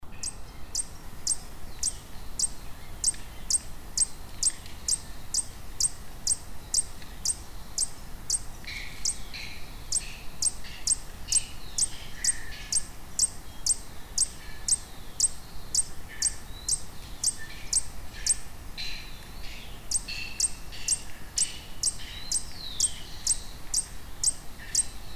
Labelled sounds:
Sparkling Violetear (Colibri coruscans)
- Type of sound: song
- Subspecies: coruscans
- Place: Humedal de Cordoba, Bogota, Cundinamarca, Colombia
- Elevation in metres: 2600
- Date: 2007-08-10 09:15